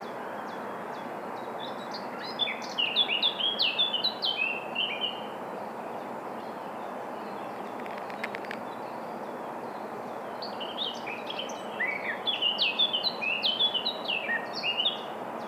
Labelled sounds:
Eurasian Blackcap (Sylvia atricapilla)
- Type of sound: song
- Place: Augsburg, Stadtwald, near Lech km: 49, 6, Germany
- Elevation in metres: 500
- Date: 2014-07-16 05:30
- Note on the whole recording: in mixed forest ...sound was trapped ...(probably mouse on the recorder)